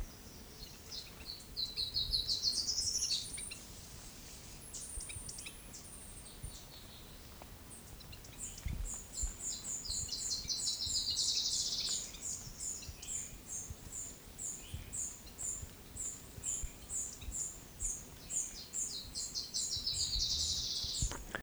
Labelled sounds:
Western Hemispingus (Sphenopsis ochracea)